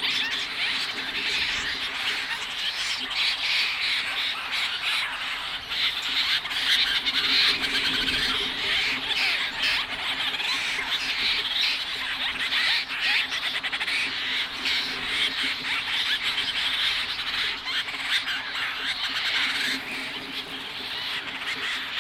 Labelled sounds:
Swinhoe's Storm Petrel (Hydrobates monorhis)